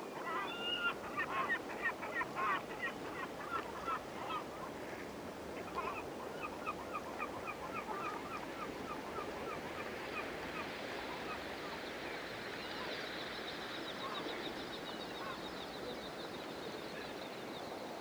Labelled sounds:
Vega Gull (Larus vegae)
- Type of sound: nocturnal flight call